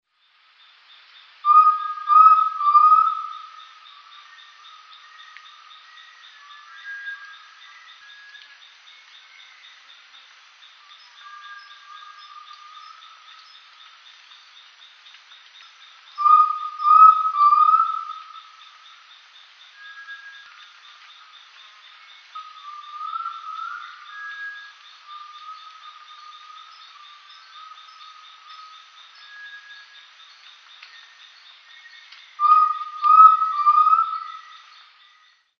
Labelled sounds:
Undulated Tinamou (Crypturellus undulatus)
- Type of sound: song
- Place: Estancia Caparu, Santa Cruz, Bolivia
- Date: 2006-04-30